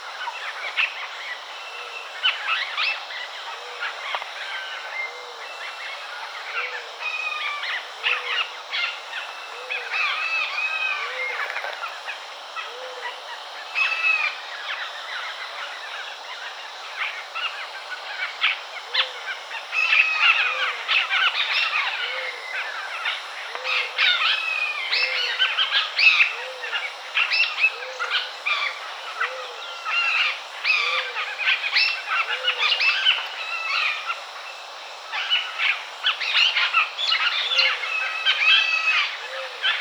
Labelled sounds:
Black Bulbul (Hypsipetes leucocephalus)
- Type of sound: call